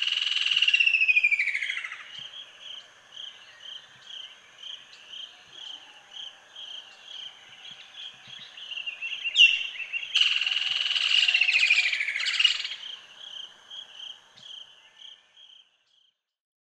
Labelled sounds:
Woodland Kingfisher (Halcyon senegalensis)
- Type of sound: song